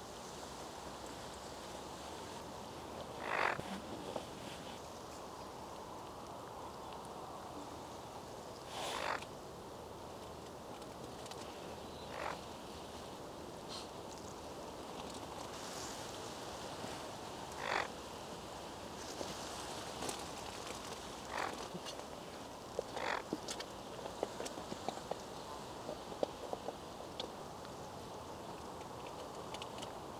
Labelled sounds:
Eurasian Wigeon (Mareca penelope)
- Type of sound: call